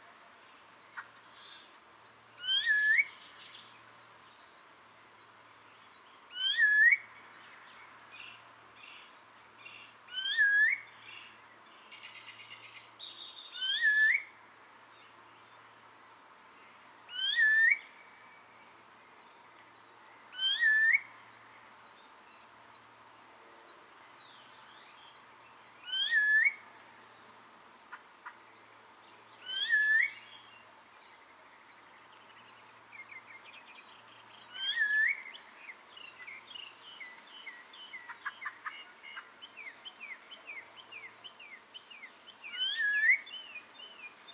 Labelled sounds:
Clay-colored Thrush (Turdus grayi)
- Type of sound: call